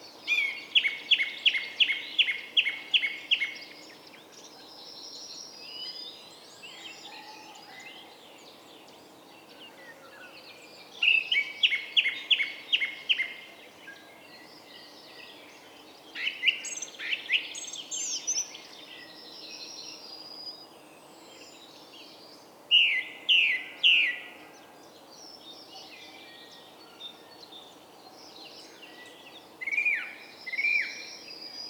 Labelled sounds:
Song Thrush (Turdus philomelos)
- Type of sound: song